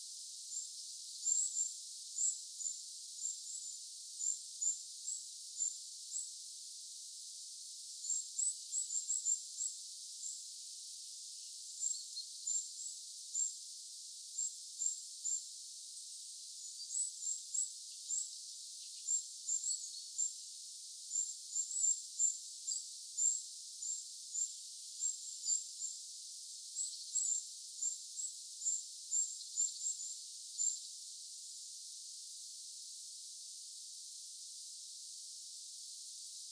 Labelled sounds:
Goldcrest (Regulus regulus)
- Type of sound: call